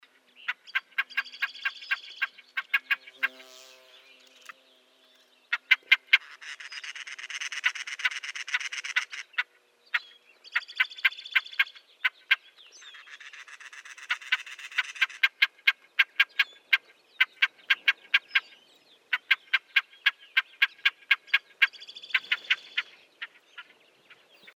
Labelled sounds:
Cactus Wren (Campylorhynchus brunneicapillus)
- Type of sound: call
- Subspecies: couesi
- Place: Portal, Arizona, United States
- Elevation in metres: 1400
- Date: 2015-06-13 05:11
- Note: 'tuck' series of calls, another bird giving rasp/rattle in background